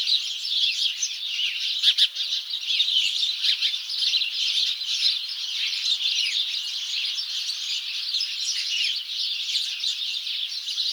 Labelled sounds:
House Sparrow (Passer domesticus)